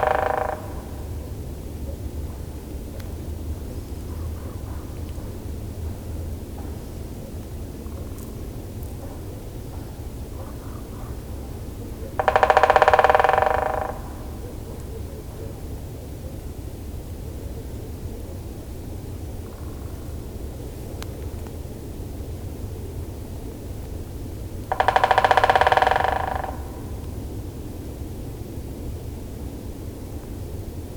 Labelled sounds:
White-backed Woodpecker (Dendrocopos leucotos)
- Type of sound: drumming